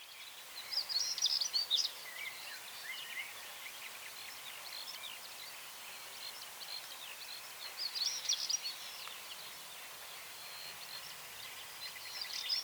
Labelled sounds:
European Stonechat (Saxicola rubicola)
- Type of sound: song
- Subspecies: rubicola
- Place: Les Tattes, Divonne-les-Bains, Ain, France
- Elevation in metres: 480
- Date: 2014-04-30 12:00